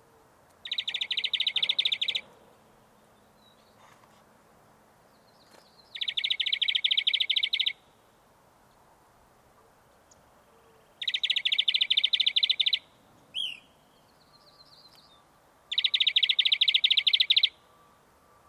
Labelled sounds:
Juniper Titmouse (Baeolophus ridgwayi)
- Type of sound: song